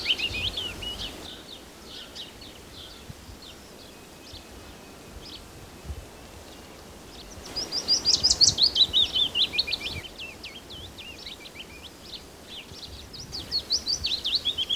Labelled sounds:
Willow Warbler (Phylloscopus trochilus)